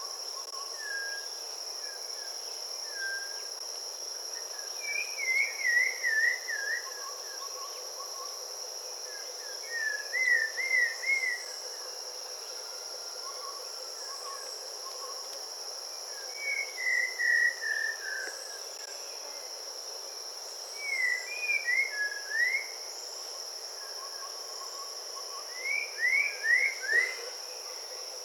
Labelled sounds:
Rufous-tailed Shama (Copsychus pyrropygus)
- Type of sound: song